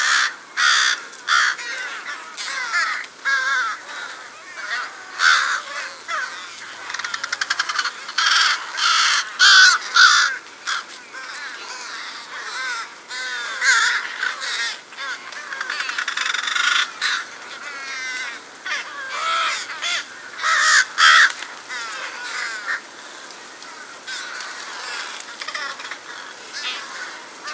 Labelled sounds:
American Crow (Corvus brachyrhynchos)
- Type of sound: call